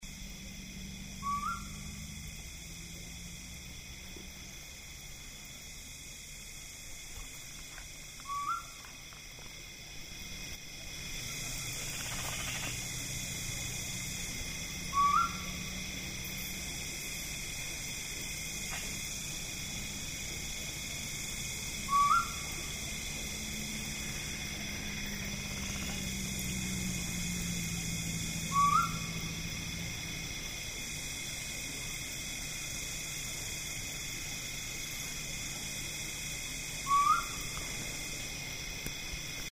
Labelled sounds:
Sulawesi Scops Owl (Otus manadensis)
- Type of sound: song
- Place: Sulawesi, near Wuasa, Indonesia
- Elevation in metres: 1200
- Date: 2011-08-10 20:10